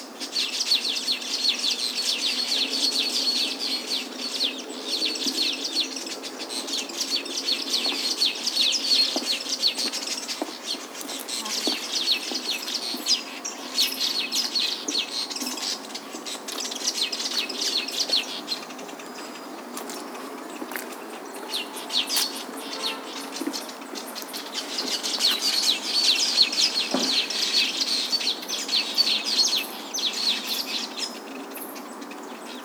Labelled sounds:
Village Weaver (Ploceus cucullatus)
- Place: Arusha, Arusha Urban, Arusha Region, Tanzania
- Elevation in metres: 1400
- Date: 2023-04-24 13:00